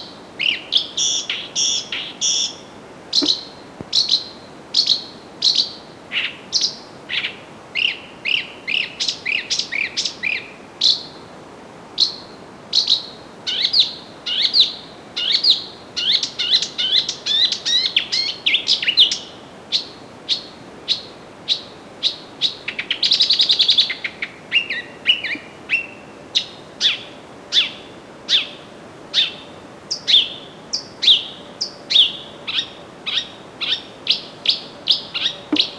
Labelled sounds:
Marsh Warbler (Acrocephalus palustris)
- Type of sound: song